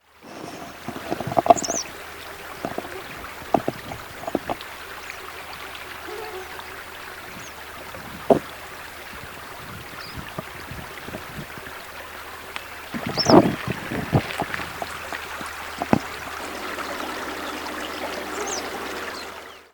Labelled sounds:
Western Yellow Wagtail (Motacilla flava)
- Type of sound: call, song
- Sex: male
- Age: adult
- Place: Alykel Airport, Krasnoyarskiy kray, Russian Federation
- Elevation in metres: 150
- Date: 2018-06-25 06:15
- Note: Male without supercilium. Same individual as in XC675809